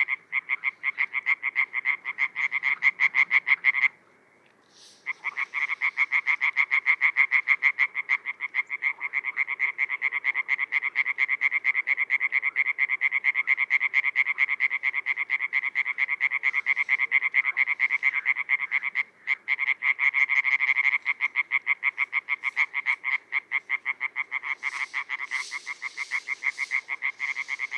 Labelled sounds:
Common Tree Frog (Hyla arborea)
- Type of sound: advertisement call